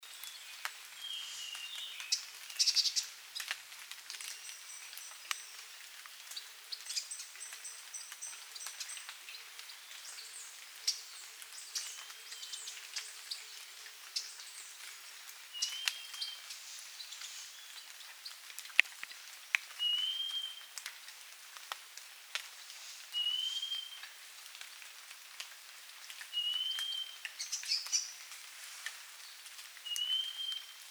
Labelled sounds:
Large Scrubwren (Sericornis nouhuysi)
- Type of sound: call
- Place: nr German Camp, Syoubri, Arfak Mountains, Indonesia
- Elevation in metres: 2000
- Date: 2018-11-20 17:27